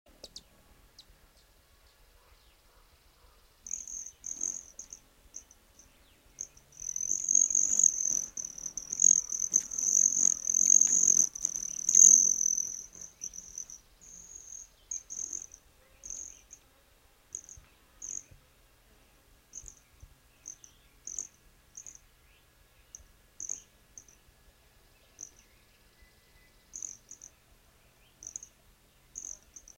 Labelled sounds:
Broad-tailed Hummingbird (Selasphorus platycercus)
- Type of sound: call, flight call
- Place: Blackjack Campground, Greenlee County, Arizona, United States
- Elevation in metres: 1900
- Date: 2014-05-17 05:12